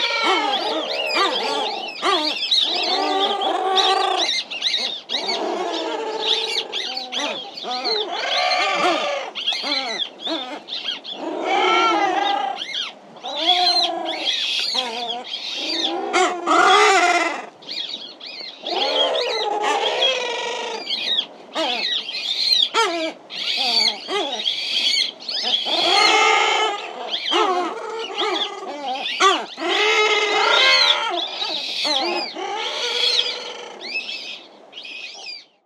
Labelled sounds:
Common Murre (Uria aalge)